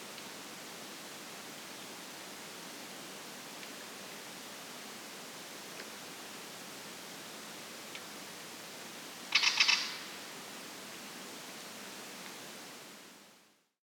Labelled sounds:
Willie Wagtail (Rhipidura leucophrys)
- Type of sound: call